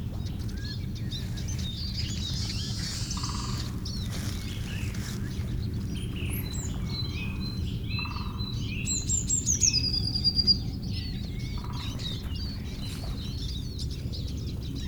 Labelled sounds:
Eurasian Siskin (Spinus spinus)